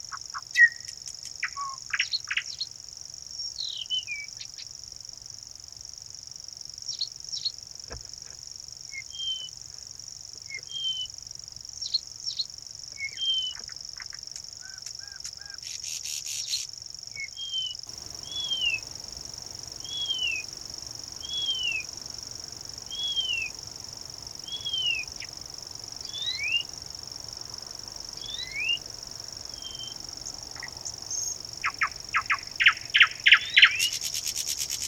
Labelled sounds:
Thrush Nightingale (Luscinia luscinia)
- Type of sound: song